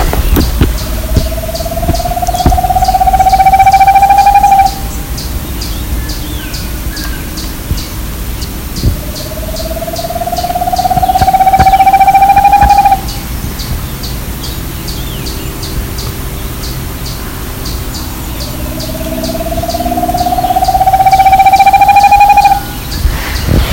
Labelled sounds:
Undulated Antpitta (Grallaria squamigera)
- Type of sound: song
- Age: adult
- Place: Sopó, Cundinamarca, Colombia
- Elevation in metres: 2900
- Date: 2020-05-11 07:30
- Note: Con vegetación conservada dentro de la Reserva Protectora Ecológica Pionono y Cerro de las Águilas. Sopó, Colombia. Encuentro casual sin búsqueda ni grabación de playback